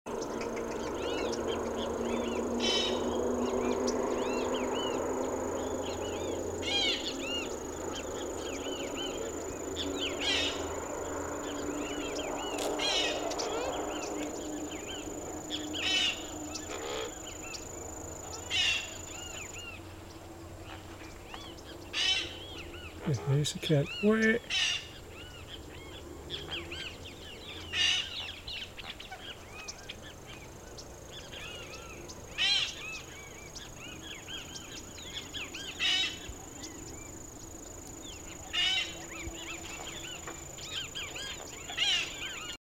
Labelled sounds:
Aztec Rail (Rallus tenuirostris)
- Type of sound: call
- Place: Presa La Vega (Vías Verdes), Teuchitlán, Jalisco, Mexico
- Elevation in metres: 1300
- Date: 2016-02-11 18:30
- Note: weeh call that continues throughout the recording